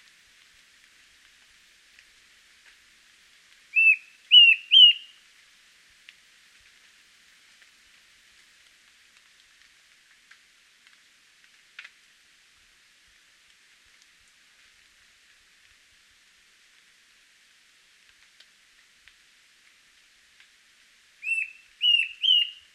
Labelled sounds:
Cundinamarca Antpitta (Grallaria kaestneri)
- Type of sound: song